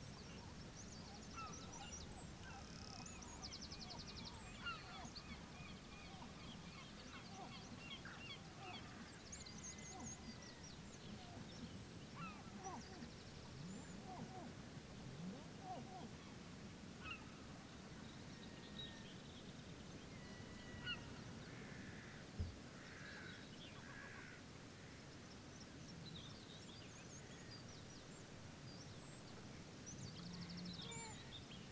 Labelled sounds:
European Herring Gull (Larus argentatus)
- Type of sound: flight call